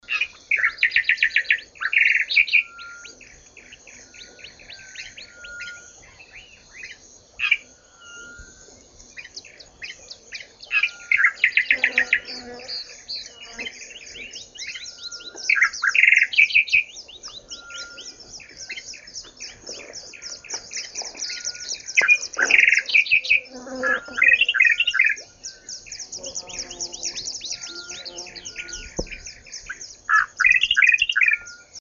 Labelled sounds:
Lesser Swamp Warbler (Acrocephalus gracilirostris)
- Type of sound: song
- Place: South Luangwa National Park Home, Zambia
- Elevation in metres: 510
- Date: 2003-12-05 06:00